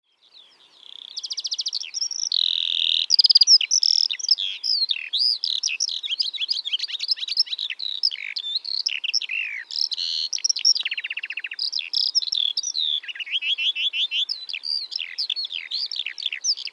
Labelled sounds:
Eurasian Skylark (Alauda arvensis)
- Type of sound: song
- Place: Kråks skjutfält, Karlsborg, Västergötland, Sweden
- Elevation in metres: 100
- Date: 2013-04-14 06:18